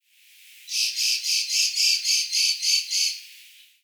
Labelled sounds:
Austral Thrush (Turdus falcklandii)
- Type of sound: call
- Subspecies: magellanicus
- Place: Plaza Panama, Vitacura, Santiago, Región Metropolitana, Chile
- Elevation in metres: 750
- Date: 2017-07-24 16:30
- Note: Territory call